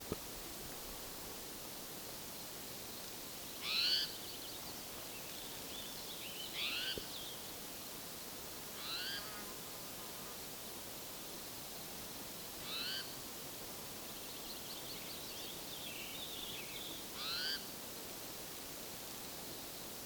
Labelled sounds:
Spotted Towhee (Pipilo maculatus)
- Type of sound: call
- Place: Bear Canyon, Pryor Mountains, Carbon County, Montana, United States
- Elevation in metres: 1600
- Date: 2017-05-20 13:24